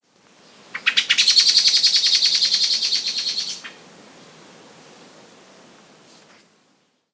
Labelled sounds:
Common Blackbird (Turdus merula)
- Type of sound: alarm call
- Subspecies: intermedius
- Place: Aman Kutan, Kashkadarya Province, Uzbekistan
- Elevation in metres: 1600
- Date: 2015-05-25 13:30